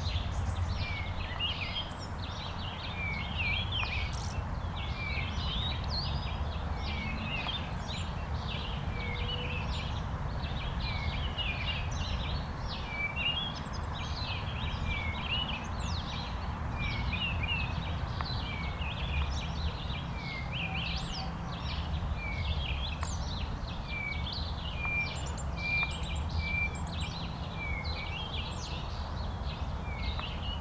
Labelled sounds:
Cape Robin-Chat (Cossypha caffra)
- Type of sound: song